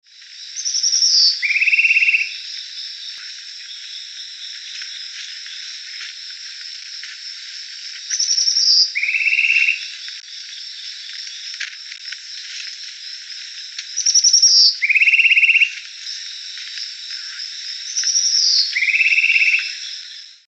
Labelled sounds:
White-breasted Wood Wren (Henicorhina leucosticta)
- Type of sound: song
- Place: Cerro Chucanti, Darien Province, Panama
- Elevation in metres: 900
- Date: 2005-06-16 18:00
- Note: unusual song type